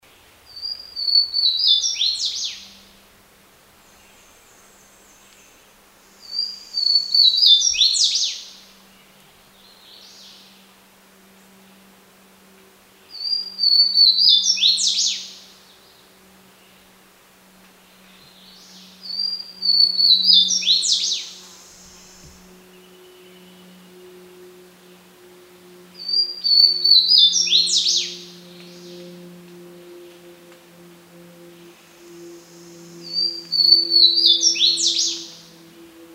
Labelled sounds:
Swainson's Warbler (Limnothlypis swainsonii)
- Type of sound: song
- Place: Schoolhouse Gap Trail, Great Smoky Mountains National Park, Tennessee, United States
- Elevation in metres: 500
- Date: 2012-05-23
- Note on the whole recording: Third male on territory about 500 meters from the trail head in a deep ravine with thick Rhododendron cover. I'd not found a bird on this territory in previous years. Slightly different song than the two previous males, this bird was very active around me and never sat still, would sing and move, sing and move, crown was quite rufous and the bird seemed more 'vibrant' than the other males at the beginning of the trail. Possibly a younger bird but I have no way of knowing